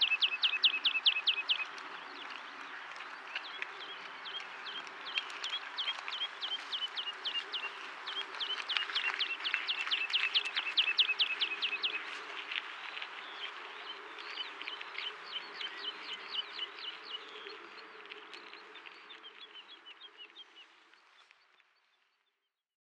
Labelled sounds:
Woodlark (Lullula arborea)
- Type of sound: song